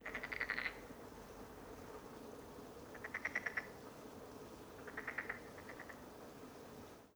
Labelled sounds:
Dark-Spotted Frog (Pelophylax nigromaculatus)
- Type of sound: advertisement call
- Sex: male
- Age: adult
- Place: Beijing, Peking University Campus, China
- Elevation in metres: 50
- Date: 2024-03-31 20:03